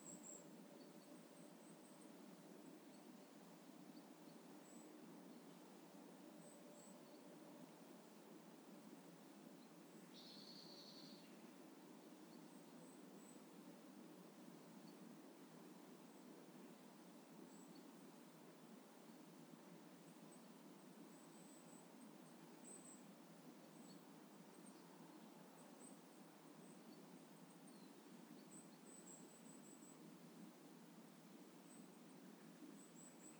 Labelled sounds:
Goldcrest (Regulus regulus)
- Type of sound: call